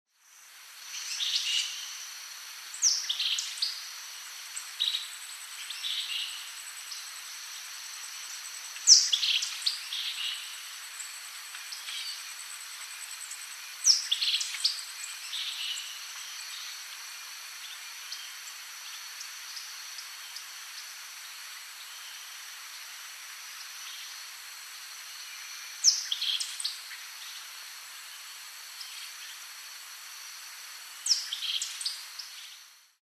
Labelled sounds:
Olive-backed Euphonia (Euphonia gouldi)
- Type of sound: song
- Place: La Lupe, Nicaragua
- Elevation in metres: 0